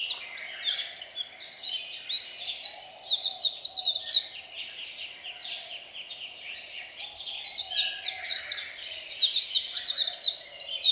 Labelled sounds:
Swinhoe's White-eye (Zosterops simplex)
- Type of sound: dawn song